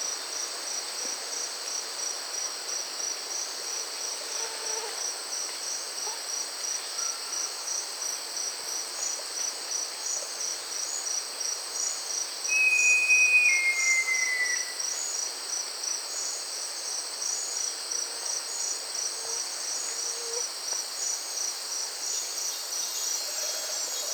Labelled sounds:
Great Jacamar (Jacamerops aureus)
- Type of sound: song